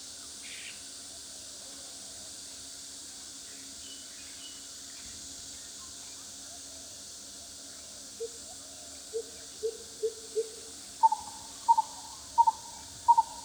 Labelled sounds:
Lesser Coucal (Centropus bengalensis)
- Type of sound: song